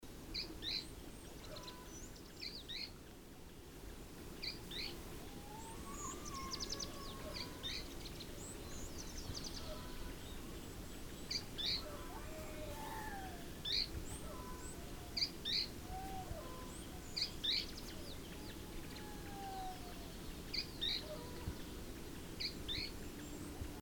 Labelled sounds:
Azara's Spinetail (Synallaxis azarae)
- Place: Chucho Acha, Peru
- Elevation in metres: 3050
- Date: 2007-05-28